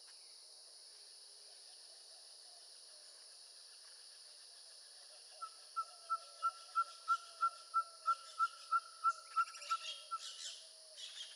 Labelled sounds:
Ferruginous Pygmy Owl (Glaucidium brasilianum)